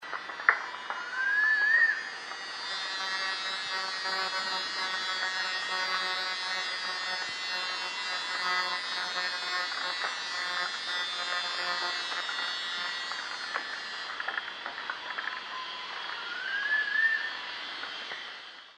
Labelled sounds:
Rufous-tailed Flatbill (Ramphotrigon ruficauda)
- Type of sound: song
- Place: Cristalino Jungle Lodge, MT, Brazil
- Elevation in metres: 260
- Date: 2000-09-15 06:00
- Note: Castanheiras trail. Terra firme forest